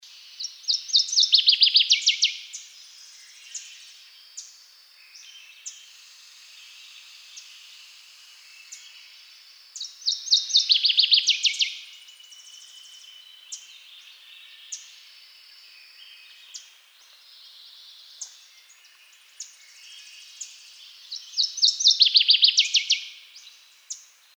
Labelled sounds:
Northern Waterthrush (Parkesia noveboracensis)
- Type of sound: song
- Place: Heather-Dina Provincial Park, near Mackenzie, British Columbia, Canada
- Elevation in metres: 700
- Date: 2014-06-21 05:15